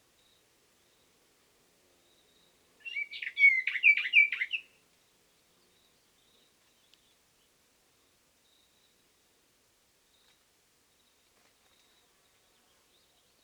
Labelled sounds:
Western Orphean Warbler (Curruca hortensis)
- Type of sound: song